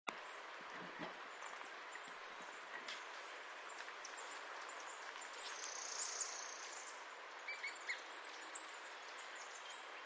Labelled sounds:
Sulphur-bellied Tyrannulet (Mecocerculus minor)
- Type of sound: call
- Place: Quebrada Honda, Chotas, Cajamarca, Peru
- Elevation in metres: 2700
- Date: 2008-08-14 09:22
- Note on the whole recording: There's not a specific mystery sound I am after here: there is a whole bunch on this tape: everything not mentioned in the background. Appropriate foreground species will eventually be the species making the ki-ki-ke call at about 7 seconds and onwards